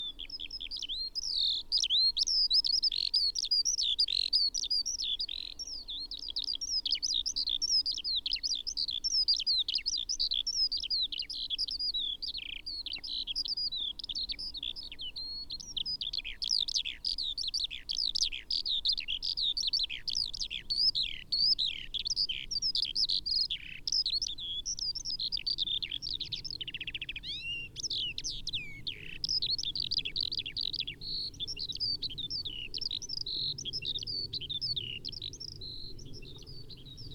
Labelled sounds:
Eurasian Skylark (Alauda arvensis)
- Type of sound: song
- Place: Ryedale District (near Helperthorpe), North Yorkshire, England, United Kingdom
- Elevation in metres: 110
- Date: 2017-06-26 07:20